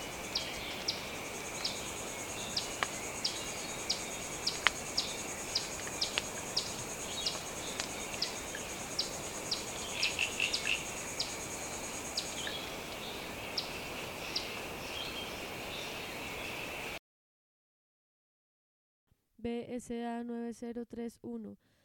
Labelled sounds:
Common Bush Tanager (Chlorospingus flavopectus)